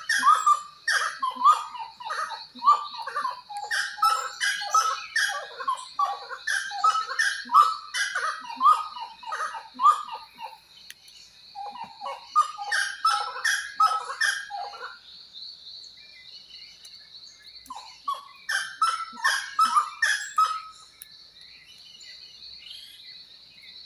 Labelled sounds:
Grey-cowled Wood Rail (Aramides cajaneus)
- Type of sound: song